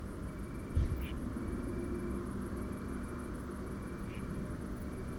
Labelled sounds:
Purple Heron (Ardea purpurea)
- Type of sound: nocturnal flight call
- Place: Saint-Junien, Haute-Vienne, Nouvelle-Aquitaine, France
- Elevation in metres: 220
- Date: 2021-09-21 21:08